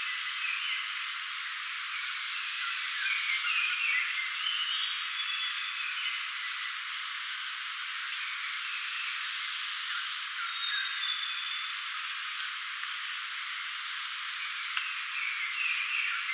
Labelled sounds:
Swynnerton's Robin (Swynnertonia swynnertoni)